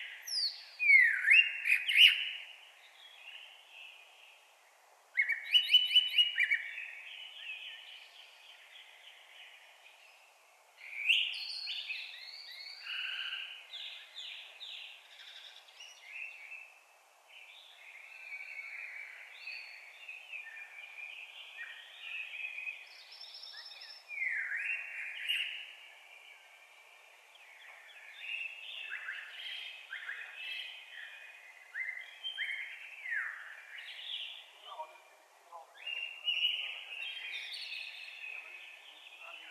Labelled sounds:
Chinese Blackbird (Turdus mandarinus)